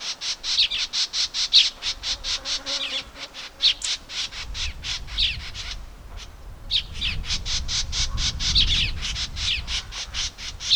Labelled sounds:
Red-headed Finch (Amadina erythrocephala)
- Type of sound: call